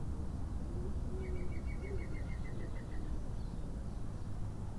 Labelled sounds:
European Green Woodpecker (Picus viridis)
- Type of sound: call
- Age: adult
- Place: Landerneau, Finistère, Bretagne, France
- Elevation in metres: 70
- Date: 2024-03-11 08:00